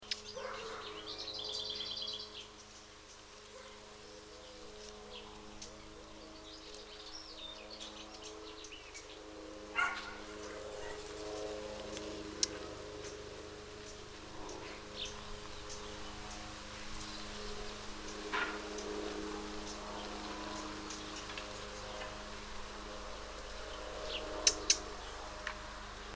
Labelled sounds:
Lesser Whitethroat (Curruca curruca)
- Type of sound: calls of fledglings
- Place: Kotliny, Poland
- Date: 2012-06-14 04:40